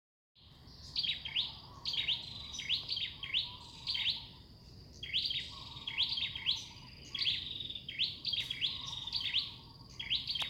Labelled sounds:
Ashy Tailorbird (Orthotomus ruficeps)
- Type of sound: call
- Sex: male
- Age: adult
- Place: Sumatra, Kabupaten Pelalawan, Riau, Indonesia
- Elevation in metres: 30
- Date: 2020-06-25 08:30
- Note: Two birds calles to each other. The third bird is some distance away doesn't make loud call